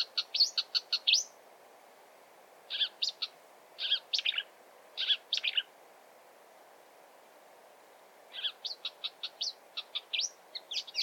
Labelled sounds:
Marsh Warbler (Acrocephalus palustris)
- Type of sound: song